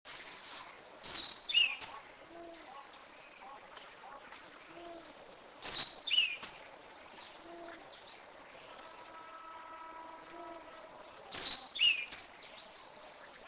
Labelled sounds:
Orange-billed Nightingale-Thrush (Catharus aurantiirostris)
- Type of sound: song
- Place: Escuela Español Mariposa, La Concha, Masaya, Nicaragua
- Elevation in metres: 490
- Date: 2009-07-15 7:00